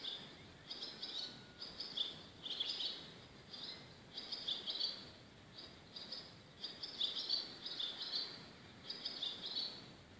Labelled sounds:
Barn Swallow (Hirundo rustica)
- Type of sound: call